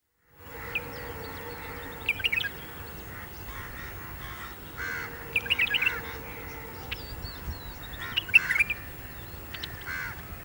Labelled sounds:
White-eared Bulbul (Pycnonotus leucotis)
- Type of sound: song
- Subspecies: leucotis
- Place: Thane, Maharashtra, India
- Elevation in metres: 10
- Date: 2014-03-23 08:51